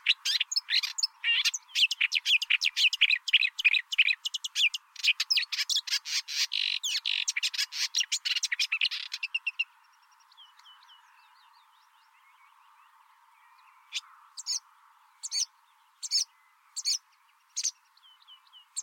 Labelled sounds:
Marsh Warbler (Acrocephalus palustris)
- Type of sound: song